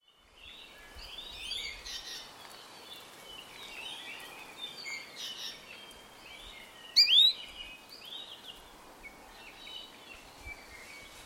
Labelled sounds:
Hawaii Creeper (Loxops mana)
- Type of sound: call
- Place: Kipuka Ainahou, Pu'u O'o Trail, Hawaii County, Hawaii, United States
- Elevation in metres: 1800
- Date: 2013-03-10 14:37
- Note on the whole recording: Various calls of a Hawai'i Creeper in Kipuka Ainahou, 500 meters into Pu'u O'o Trail. Sony PCM-M10, internal microphones, converted from LPCM 96/16 WAV using Audacity, high-pass filtered to reduce wind and road noise with settings 1kHz, 6dB